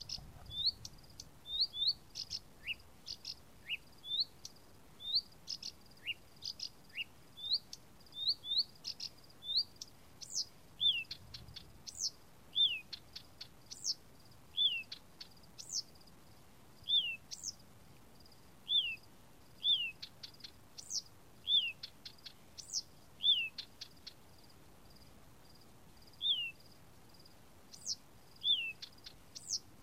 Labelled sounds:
Blyth's Reed Warbler (Acrocephalus dumetorum)
- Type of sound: song
- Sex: male
- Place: Gmina Hajnówka (near Hajnówka), hajnowski, podlaskie, Poland
- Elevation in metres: 170
- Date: 2015-06-04 01:30
- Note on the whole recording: Field of rapeseed